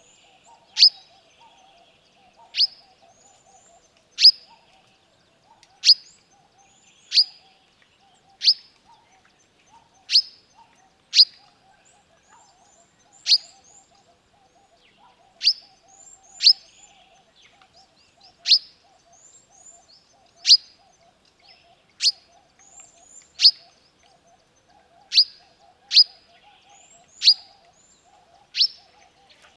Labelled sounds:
African Pied Wagtail (Motacilla aguimp)
- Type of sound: call